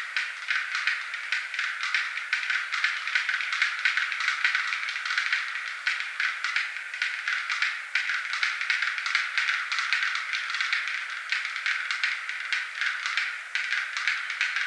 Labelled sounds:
Black-billed Capercaillie (Tetrao urogalloides)